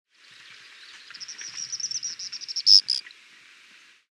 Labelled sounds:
Andean Swift (Aeronautes andecolus)
- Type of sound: call
- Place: Cafayate - Cachi road, Salta, Argentina
- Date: 2013-10-14 14:00